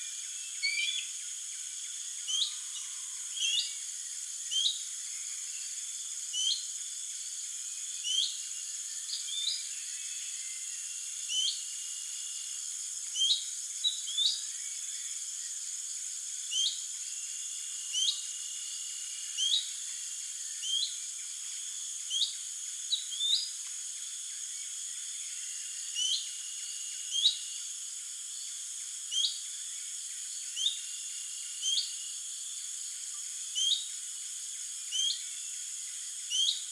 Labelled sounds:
Crested Goshawk (Accipiter trivirgatus)
- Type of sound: call
- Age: adult
- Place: Johor, Panti Forest Reserve, Bunker Trail, Malaysia
- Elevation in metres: 10
- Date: 2023-06-18 08:57
- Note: Nesting Crested Goshawk